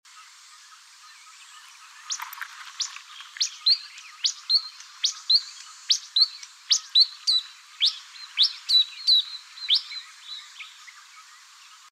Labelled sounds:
Red-faced Cisticola (Cisticola erythrops)
- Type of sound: song
- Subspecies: sylvia
- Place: Del Monte Estate (central), Thika, Kenya
- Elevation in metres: 1475
- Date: 2014-11-11 15:00